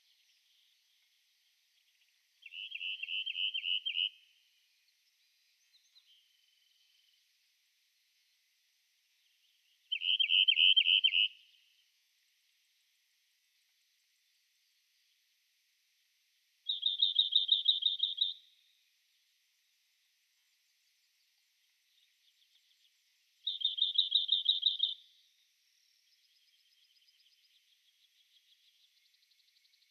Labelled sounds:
Rock Wren (Salpinctes obsoletus)
- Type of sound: song